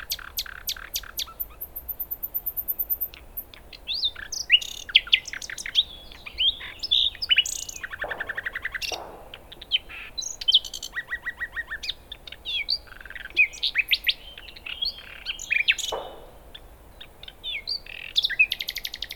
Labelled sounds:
Common Nightingale (Luscinia megarhynchos)
- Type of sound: song